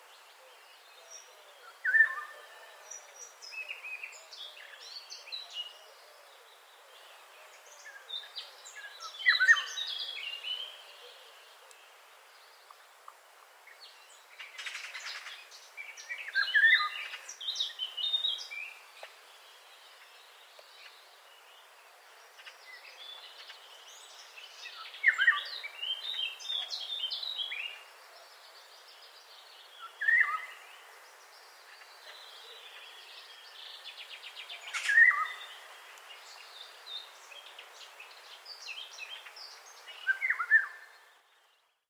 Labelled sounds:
Eurasian Golden Oriole (Oriolus oriolus)
- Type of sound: song
- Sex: male
- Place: Mława (near Mlawa), Mława County, Mazowieckie, Poland
- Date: 2012-06-14 17:30